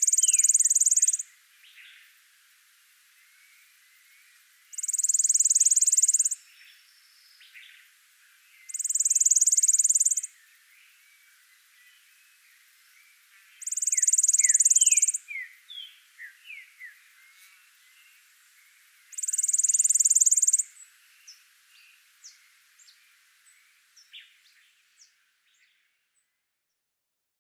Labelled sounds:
Fawn-breasted Tanager (Pipraeidea melanonota)
- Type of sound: song